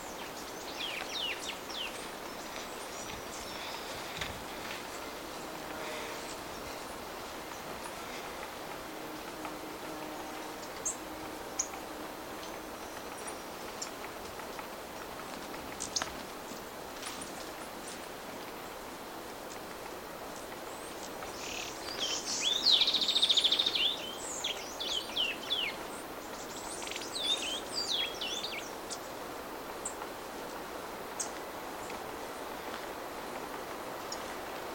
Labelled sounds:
Slaty Brushfinch (Atlapetes schistaceus)
- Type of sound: song